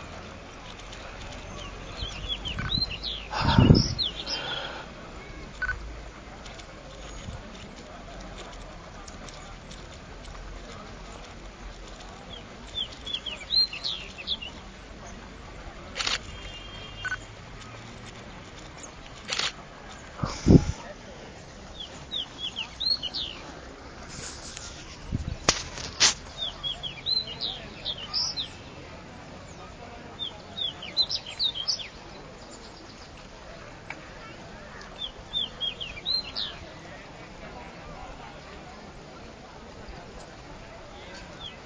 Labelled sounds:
Pied Bush Chat (Saxicola caprata)
- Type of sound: song